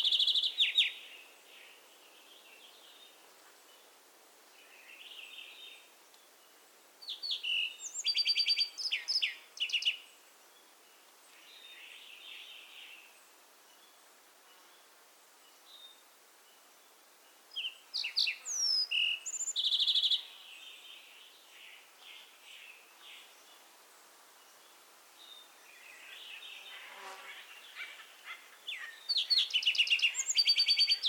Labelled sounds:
Lark Sparrow (Chondestes grammacus)
- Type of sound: song